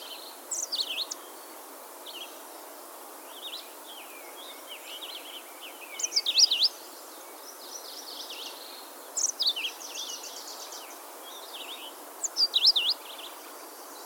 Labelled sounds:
Philadelphia Vireo (Vireo philadelphicus)
- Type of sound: song